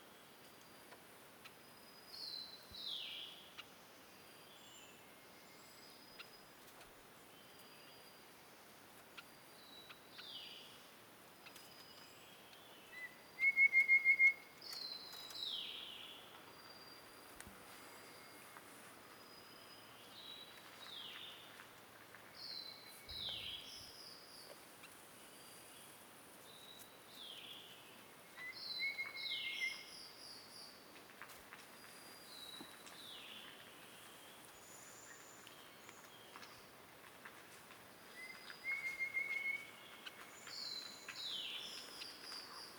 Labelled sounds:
Rufous-capped Babbler (Cyanoderma ruficeps)
- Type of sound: song